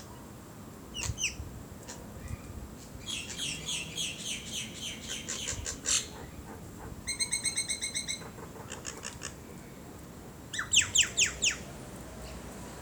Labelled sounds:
Australian White Ibis (Threskiornis molucca)
- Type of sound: call